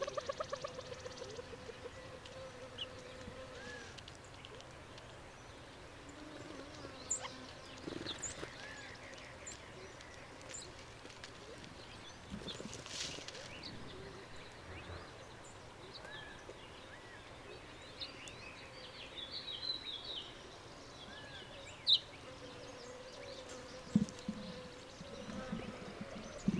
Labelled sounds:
Gambel's Quail (Callipepla gambelii)
- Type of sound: soft calls